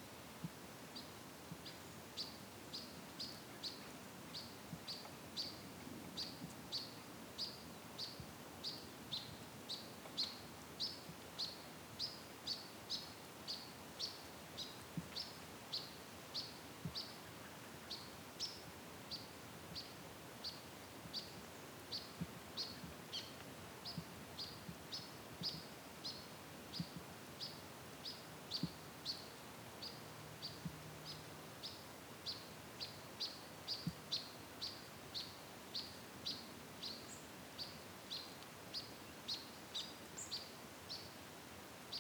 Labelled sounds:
European Pied Flycatcher (Ficedula hypoleuca)
- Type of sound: call